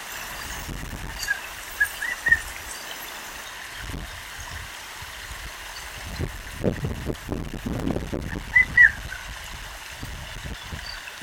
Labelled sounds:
California Quail (Callipepla californica)
- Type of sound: call, song
- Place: Wenima Wildlife Area, Apache County, Arizona, United States
- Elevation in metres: 2000
- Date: 2018-07-17 13:00
- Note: Same as XC430795